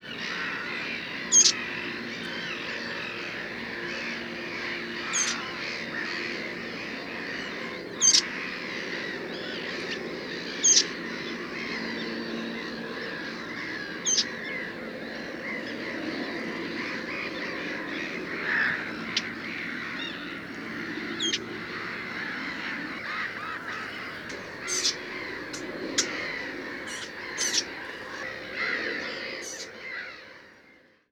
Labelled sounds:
Eurasian Blackcap (Sylvia atricapilla)
- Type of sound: begging call
- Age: juvenile
- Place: St. Mary´s Hoo, Gravesend E. London, United Kingdom
- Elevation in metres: 0
- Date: 2013-07-12 10:45